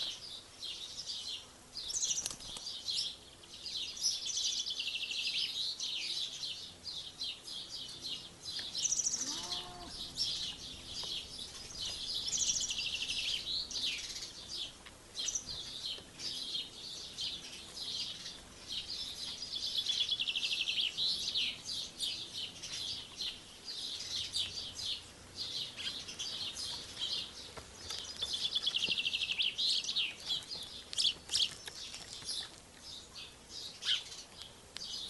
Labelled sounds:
House Sparrow (Passer domesticus)